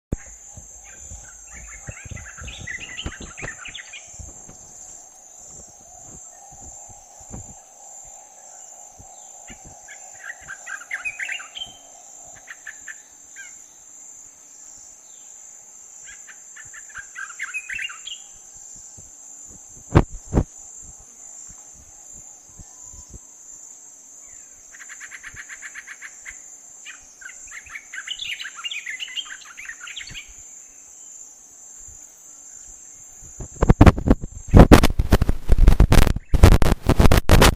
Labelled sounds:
Little Greenbul (Eurillas virens)
- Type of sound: song
- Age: adult
- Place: Quitende, Quitexe, Uíge Province, Angola
- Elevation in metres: 650
- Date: 2019-09-27 15:00
- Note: Which greenbul is it?? unaltered recording in selectively logged primary rainforest, mid strata